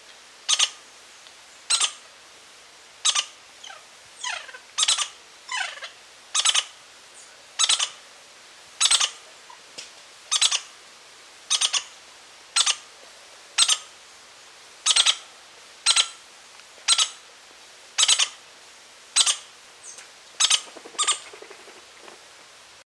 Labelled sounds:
Crimson-crested Woodpecker (Campephilus melanoleucos)